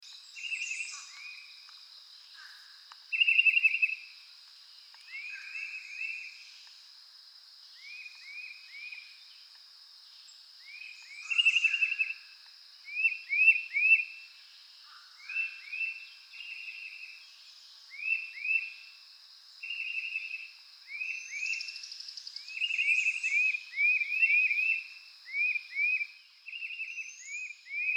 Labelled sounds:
Tufted Titmouse (Baeolophus bicolor)
- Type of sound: call, song
- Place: McCormack Lake, Mark Twain NF, MO, United States
- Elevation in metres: 180
- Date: 2023-05-23 07:49
- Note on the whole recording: multiple individuals from multiple groups; intervals altered at 1:10, 2:13, 3:23